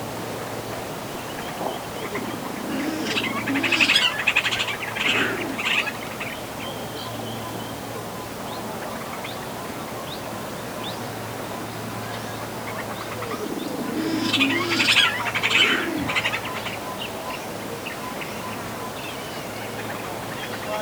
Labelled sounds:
Black Crake (Zapornia flavirostra)
- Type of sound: call, song
- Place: Highridge (near Nairobi), Westlands, Nairobi County, Kenya
- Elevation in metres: 1700
- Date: 2023-06-08 07:00